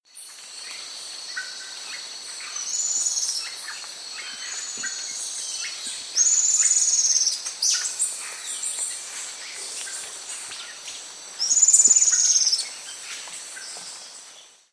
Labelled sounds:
Brown-bellied Stipplethroat (Epinecrophylla gutturalis)
- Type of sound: song
- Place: Montsinéry, sentier du bagne des Annamites, French Guiana
- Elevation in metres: 20
- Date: 2019-10-05 10:30